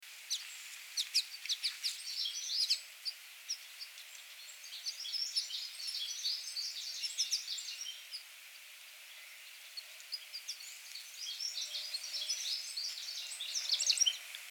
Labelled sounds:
Cape Siskin (Crithagra totta)
- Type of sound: call
- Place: Harold Porter Botanical garden, Betty's Bay, Western Cape, South Africa
- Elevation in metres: 40
- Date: 2019-11-19 14:38
- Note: Calls whilst feeding